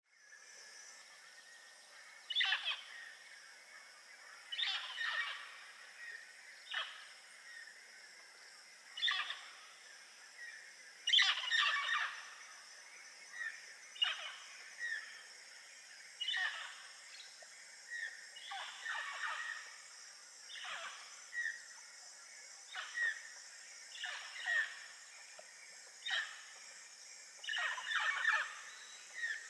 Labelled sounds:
Southern Mealy Amazon (Amazona farinosa)
- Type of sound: flight call
- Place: ARCC, Madre de Dios, Peru
- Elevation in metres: 240
- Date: 2013-03-04 17:27